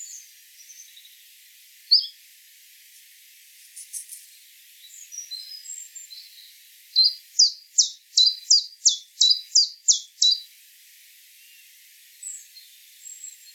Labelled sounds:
Common Chiffchaff (Phylloscopus collybita)